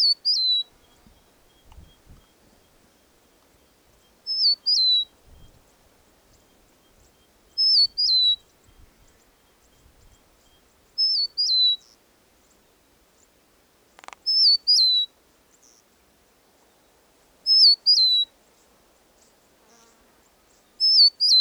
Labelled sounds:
Rufous-naped Lark (Mirafra africana)
- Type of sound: call